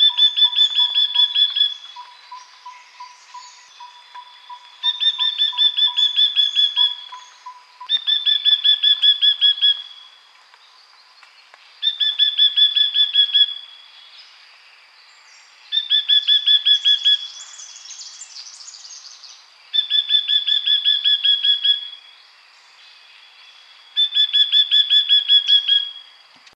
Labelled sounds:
Black-collared Apalis (Oreolais pulcher)
- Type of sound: song